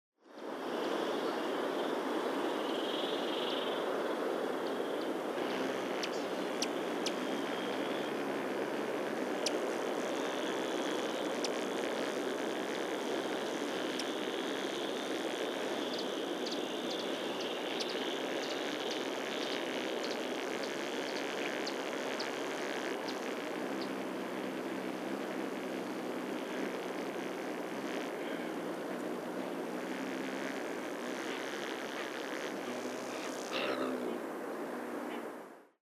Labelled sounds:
Lucifer Sheartail (Calothorax lucifer)
- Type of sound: call
- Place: Laguna Meadows Trail, Big Bend National Park, Brewster Co., Texas, United States
- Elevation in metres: 2000
- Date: 2011-06-20 18:18